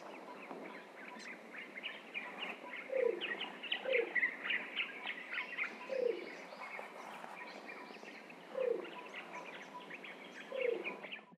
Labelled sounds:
Great Blue Turaco (Corythaeola cristata)
- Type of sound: call